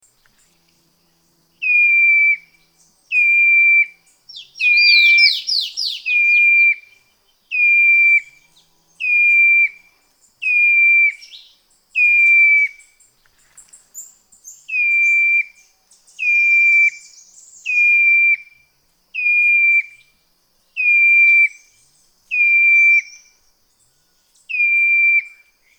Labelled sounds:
Slaty-capped Shrike-Vireo (Vireolanius leucotis)
- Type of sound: song
- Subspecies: mikettae
- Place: Milpe, Pichincha, Ecuador
- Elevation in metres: 1200
- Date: 2012-08-25 08:40